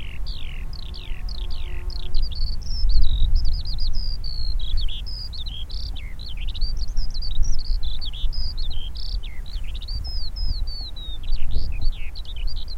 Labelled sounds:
Eurasian Skylark (Alauda arvensis)
- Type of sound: song